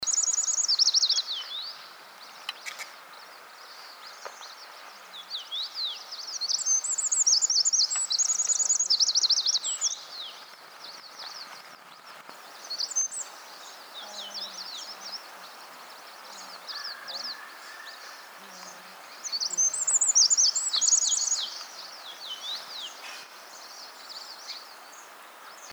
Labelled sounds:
Eurasian Wren (Troglodytes troglodytes)
- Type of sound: song
- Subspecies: szetschuanus
- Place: above Erdaoping, Mengbishan, Sichuan, China
- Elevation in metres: 3900
- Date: 2014-06-06 16:00